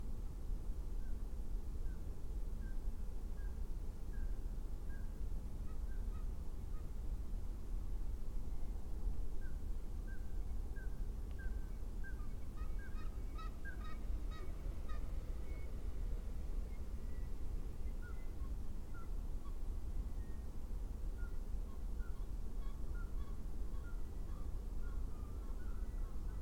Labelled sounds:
Common Scoter (Melanitta nigra)
- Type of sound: nocturnal flight call
- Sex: female, male
- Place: Great Britain, North Yorkshire, England, United Kingdom
- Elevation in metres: 30
- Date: 2021-04-14 00:00